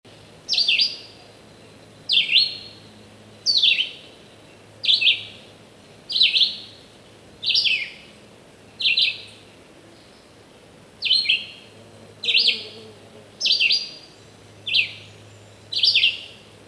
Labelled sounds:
Red-eyed Vireo (Vireo olivaceus)
- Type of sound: song
- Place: Gallant, Etowah County, Alabama, United States
- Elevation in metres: 260
- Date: 2019-06-17 11:30
- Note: I could see the bird about 30ft up in a pine tree. The bird remained on the same branch while calling